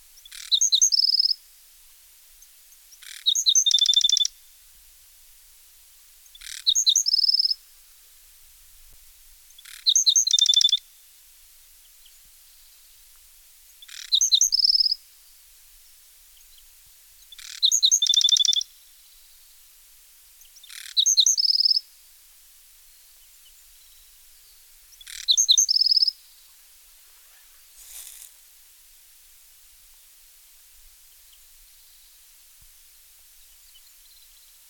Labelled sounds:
Black-throated Sparrow (Amphispiza bilineata)
- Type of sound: song